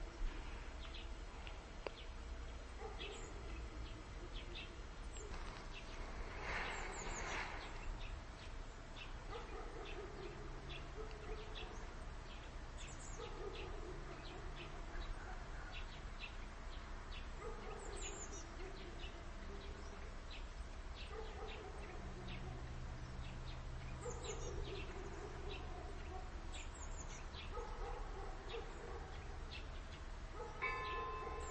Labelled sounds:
Eurasian Tree Sparrow (Passer montanus)